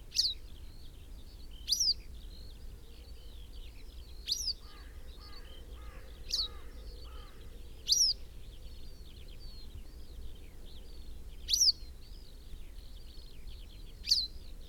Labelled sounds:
Western Yellow Wagtail (Motacilla flava)